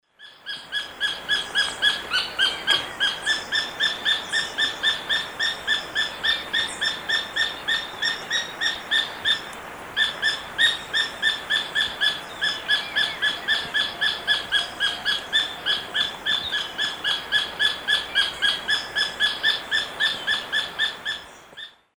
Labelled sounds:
Black-billed Treehunter (Thripadectes melanorhynchus)
- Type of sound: song
- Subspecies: melanorhynchus
- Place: Napo: km 11.6 Narupa-Loreto road, Ecuador
- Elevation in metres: 1350
- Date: 1997-01-09